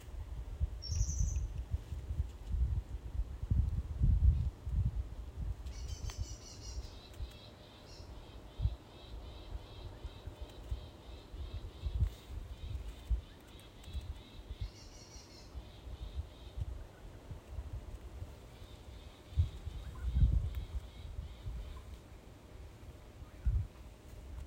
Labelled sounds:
White-bellied Erpornis (Erpornis zantholeuca)
- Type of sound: call
- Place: 獅頭山前峰 (near Taipei), Xindian District, New Taipei City, Taiwan
- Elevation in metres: 800
- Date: 2023-03-12 11:00